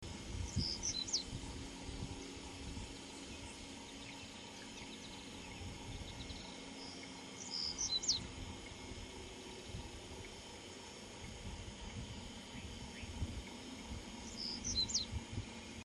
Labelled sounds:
Hellmayr's Pipit (Anthus hellmayri)
- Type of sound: song
- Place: Manguera Azul, Lavalleja, Uruguay
- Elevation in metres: 00
- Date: 2006-12-23 9:16